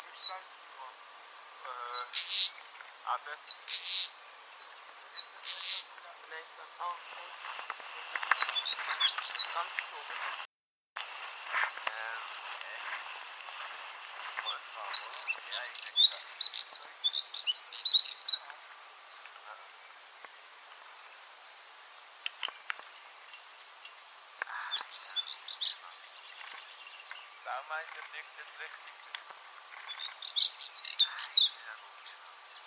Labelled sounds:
Moussier's Redstart (Phoenicurus moussieri)
- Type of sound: call, song
- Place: Al Haouz, Marrakech-Safi, Morocco
- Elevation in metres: 2100
- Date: 2018-03-27 08:00